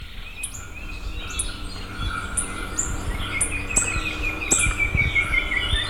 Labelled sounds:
Ochre-breasted Brushfinch (Atlapetes semirufus)
- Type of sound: call
- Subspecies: benedetii
- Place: Serrania de San Luis, Falcon, Venezuela
- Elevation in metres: 1000
- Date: 1995-04-30 08:00
- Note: ID certainty 100%. (Archiv. tape 17 side A track 14 seq. A)